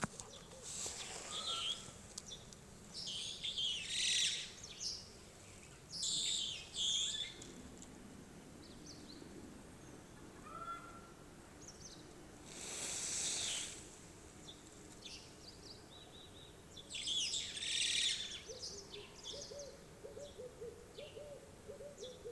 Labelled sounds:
Senegal Parrot (Poicephalus senegalus)
- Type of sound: call
- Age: adult
- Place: Gwarimpa, Abuja Municipal Area Council, Federal Capital Territory, Nigeria
- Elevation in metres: 480
- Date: 2021-08-03 06:30